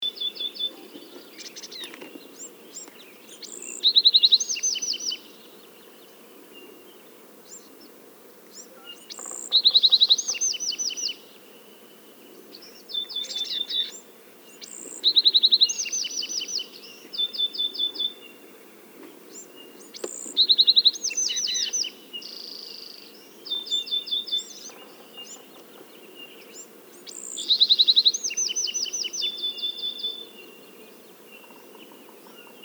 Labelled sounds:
Bewick's Wren (Thryomanes bewickii)
- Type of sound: song
- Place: Mammoth Crater, Siskiyou County, California, United States
- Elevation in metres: 1500
- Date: 2015-04-21 07:15